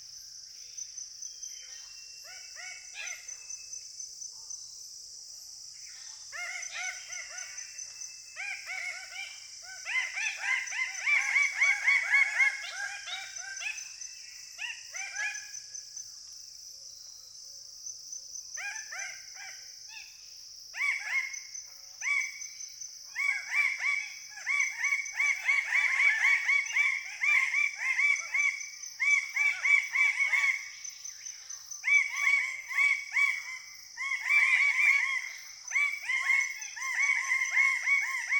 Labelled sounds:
Red Bird-of-paradise (Paradisaea rubra)
- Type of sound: song